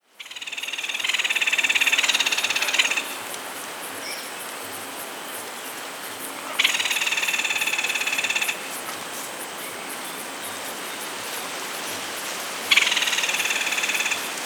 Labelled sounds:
Red-crowned Woodpecker (Melanerpes rubricapillus)
- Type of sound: call
- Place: Corregimiento de Bejuco, Chame, Panamá, Panama
- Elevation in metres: 40
- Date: 2020-03-08 18:30